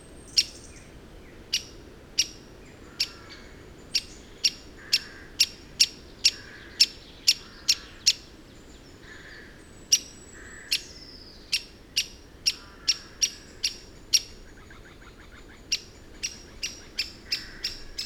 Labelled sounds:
Great Spotted Woodpecker (Dendrocopos major)